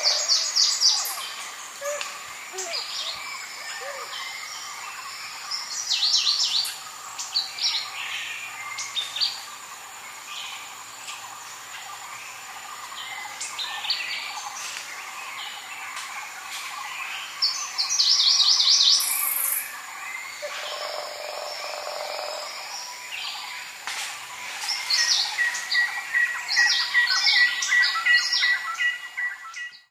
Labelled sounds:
Claudia's Leaf Warbler (Phylloscopus claudiae)
- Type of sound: song